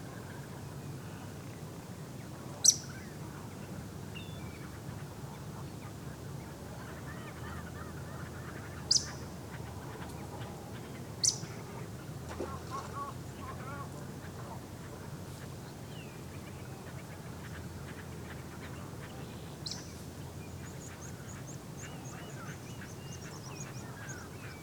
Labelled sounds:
Pied Kingfisher (Ceryle rudis)
- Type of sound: flight call